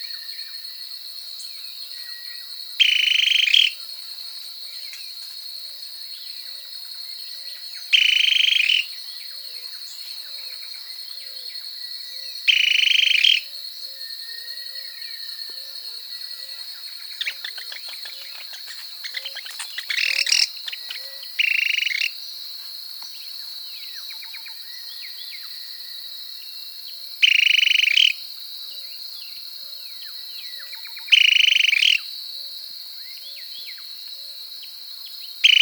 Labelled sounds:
Yellow Tyrannulet (Capsiempis flaveola)